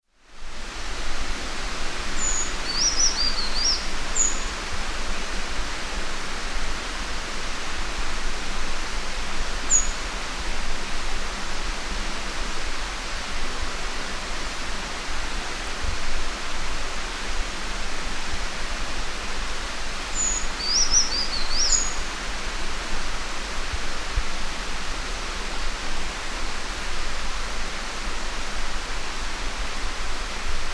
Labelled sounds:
Brown Creeper (Certhia americana)
- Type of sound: call, song
- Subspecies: albescens
- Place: Rucker Canyon, Chiricahua Mtns, Cochise County, AZ, United States
- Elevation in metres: 1800
- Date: 2020-08-02 06:45